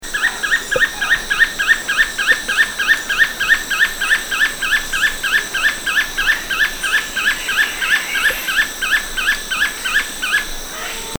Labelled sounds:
Spotted Puffbird (Bucco tamatia)
- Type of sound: canto
- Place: Reserva do Seu Luis, Couto Magalhaes-TO, Tocantins, Brazil
- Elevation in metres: 170
- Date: 2016-03-08 08:25
- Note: habitat:Transição (amaz./cerr.) - Mata Ciliar; recorder:Sony PCM-M10; microphone:Sennheiser ME-066; volume setting:6.; weather:Nublado